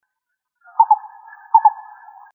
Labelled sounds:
Lesser Coucal (Centropus bengalensis)
- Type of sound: song
- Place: Phnom Penh, Cambodia
- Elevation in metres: 10
- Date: 2018-04-06 08:00